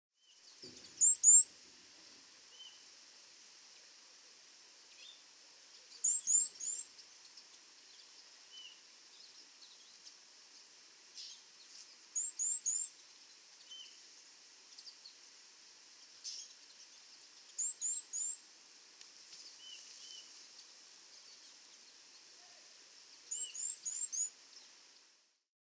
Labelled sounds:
Red-cheeked Cordon-bleu (Uraeginthus bengalus)
- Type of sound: call
- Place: Melka Ghebdu, Ethiopia
- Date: 2015-12-03 9:30